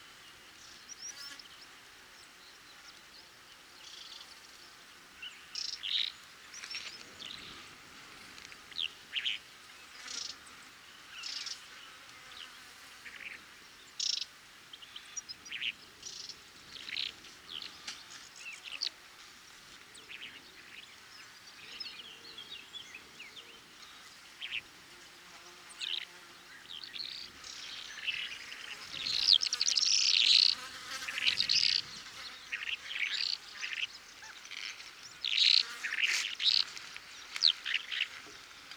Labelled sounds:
Calandra Lark (Melanocorypha calandra)
- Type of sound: flight call